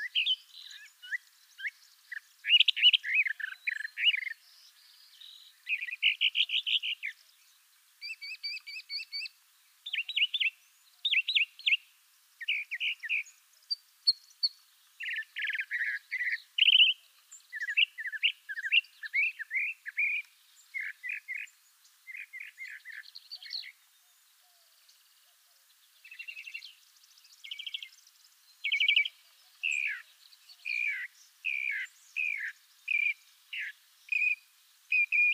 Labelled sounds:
Northern Mockingbird (Mimus polyglottos)
- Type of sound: song